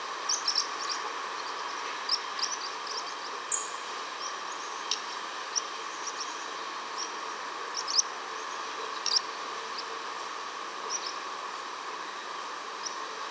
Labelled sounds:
Meadow Pipit (Anthus pratensis)
- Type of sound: flight call, nocturnal flight call
- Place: Premià de Mar, Spain
- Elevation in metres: 0
- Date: 2023-11-16 07:00